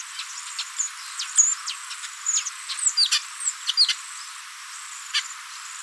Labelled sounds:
Kilombero Weaver (Ploceus burnieri)
- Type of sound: call
- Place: Kilombero river (sailing on the river), near Ifakara bridge, Ulanga, Morogoro Region, Tanzania
- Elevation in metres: 245
- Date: 2019-06-30 09:58